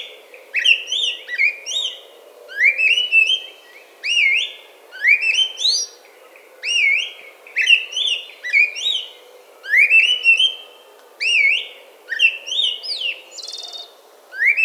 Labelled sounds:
Great Thrush (Turdus fuscater)
- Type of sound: song